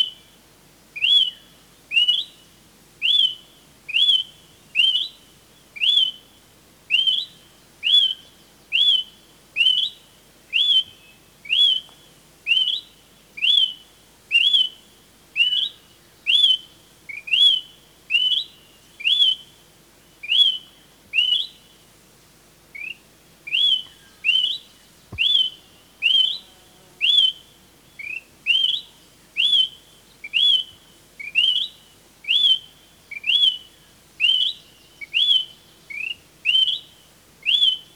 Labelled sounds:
Smoke-colored Pewee (Contopus fumigatus)
- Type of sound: dawn song